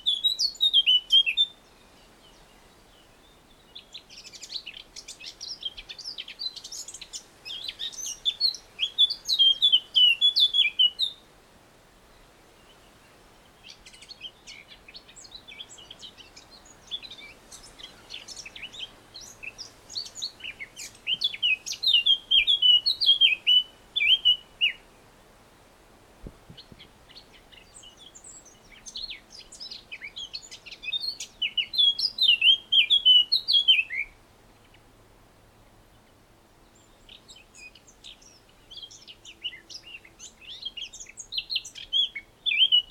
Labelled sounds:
Eurasian Blackcap (Sylvia atricapilla)
- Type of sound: song